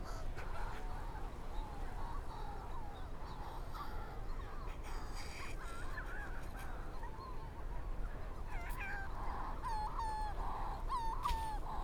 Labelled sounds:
Manx Shearwater (Puffinus puffinus)
- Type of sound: call